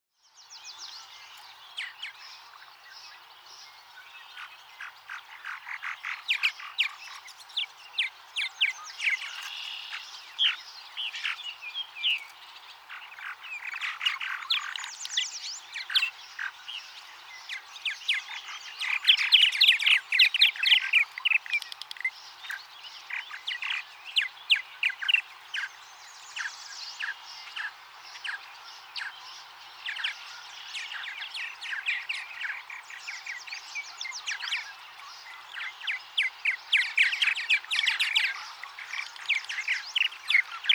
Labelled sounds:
Purple Martin (Progne subis)
- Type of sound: song
- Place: Magee Marsh, Ohio, United States
- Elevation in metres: 170
- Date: 2012-05-10 11:09